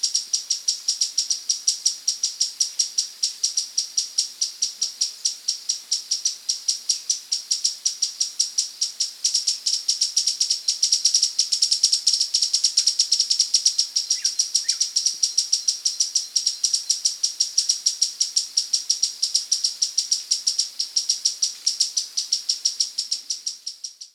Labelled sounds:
Violet-capped Woodnymph (Thalurania glaucopis)
- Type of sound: call